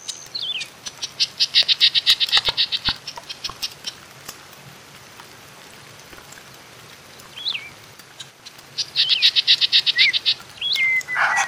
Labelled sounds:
Lesser Grass Finch (Emberizoides ypiranganus)
- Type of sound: song
- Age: adult
- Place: Chapadão do Céu, Chapadão do Céu, Goiás, Brazil
- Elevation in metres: 850
- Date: 2019-11-15 6:18